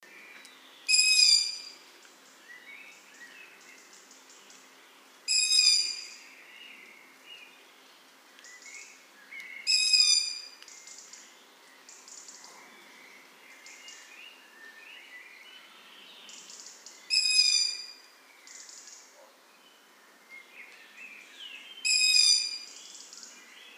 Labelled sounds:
Long-eared Owl (Asio otus)
- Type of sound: call
- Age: juvenile
- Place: Ruurlo, Berkelland, Gelderland, Netherlands
- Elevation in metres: 20
- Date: 2014-05-23 22:00